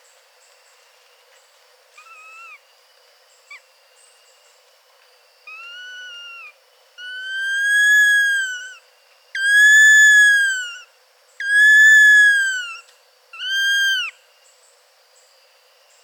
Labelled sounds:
Long-billed Woodcreeper (Nasica longirostris)
- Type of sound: song